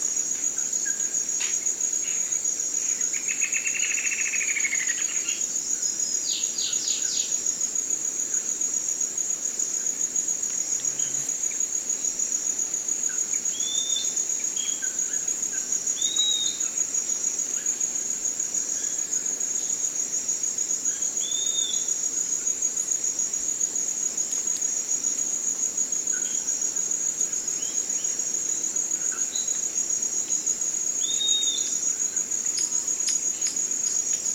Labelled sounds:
Bahia Antwren (Herpsilochmus pileatus)
- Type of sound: song